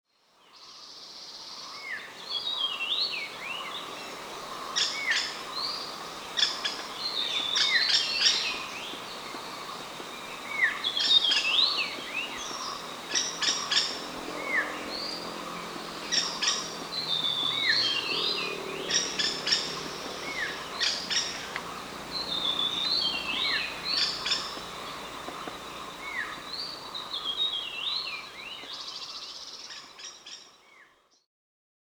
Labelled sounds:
Bay Woodpecker (Blythipicus pyrrhotis)
- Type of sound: song
- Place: Ta Nung Valley, Vietnam
- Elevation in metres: 1400